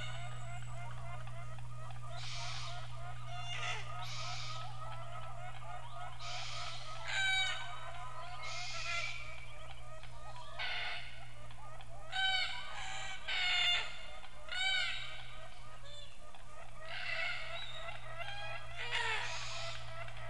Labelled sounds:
Red-tailed Black Cockatoo (Calyptorhynchus banksii)
- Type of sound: call